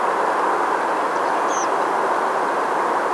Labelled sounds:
Tree Pipit (Anthus trivialis)
- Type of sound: flight call, nocturnal flightcall
- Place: Hägendorf, Olten, Solothurn, Switzerland
- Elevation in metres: 500
- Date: 2018-08-27 05:34